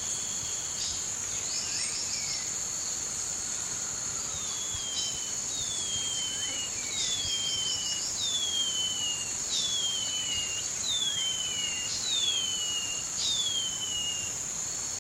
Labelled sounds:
Brown-headed Greenlet (Hylophilus brunneiceps)
- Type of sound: song